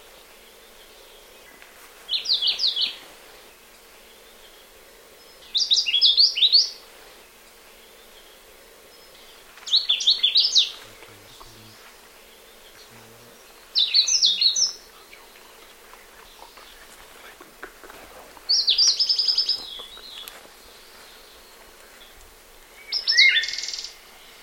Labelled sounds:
Martens's Warbler (Phylloscopus omeiensis)
- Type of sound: song